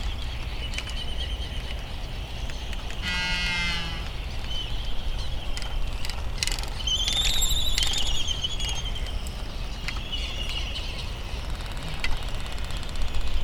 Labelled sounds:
Laysan Albatross (Phoebastria immutabilis)